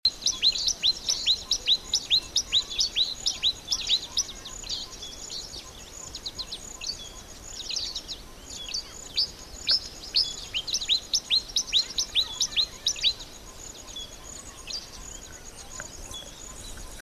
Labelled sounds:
Red-faced Cisticola (Cisticola erythrops)
- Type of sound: song
- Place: Kisere Forest (2X2kms) next to Kakamega Forest, Kenya
- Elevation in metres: 1600
- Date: 2012-04-08
- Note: In agricultural land